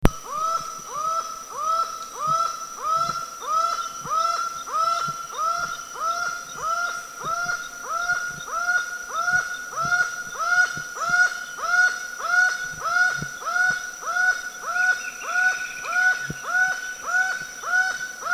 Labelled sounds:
Laughing Falcon (Herpetotheres cachinnans)
- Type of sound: song
- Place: Taquara - Belmonte, Bahia, Brazil
- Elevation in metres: 220
- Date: 2016-09-01 07:00
- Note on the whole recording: FCF01806 - Fonoteca Casa da Floresta